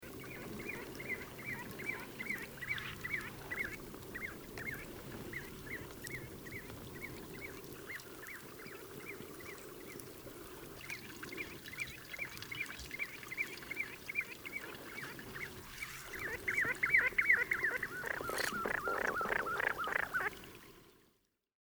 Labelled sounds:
Common Ringed Plover (Charadrius hiaticula)
- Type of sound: flight call, song
- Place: Folldal kommune, Innlandet, Norway
- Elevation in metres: 1000
- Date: 2021-06-01 16:01